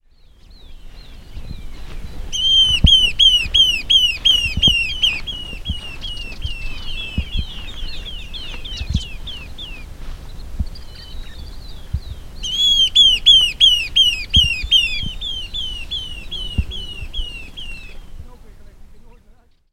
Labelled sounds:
Fulvous Babbler (Argya fulva)
- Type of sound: call
- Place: Oued Jenna, Aousserd road, Morocco
- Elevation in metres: 280
- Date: 2017-02-13 10:05